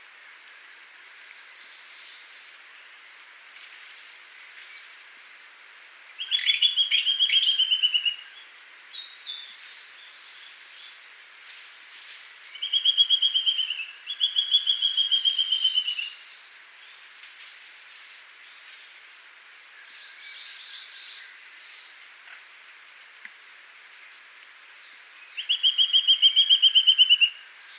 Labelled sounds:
Rufous-backed Antvireo (Dysithamnus xanthopterus)
- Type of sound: song in duet